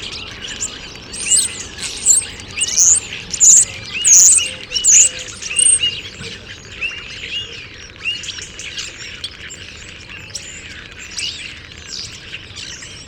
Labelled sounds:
Common Starling (Sturnus vulgaris)
- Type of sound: song